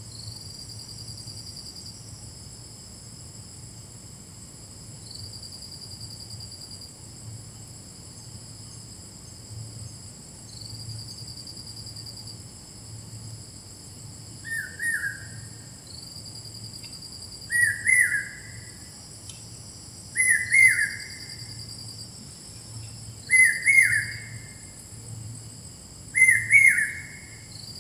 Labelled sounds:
Common Hawk-Cuckoo (Hierococcyx varius)
- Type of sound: call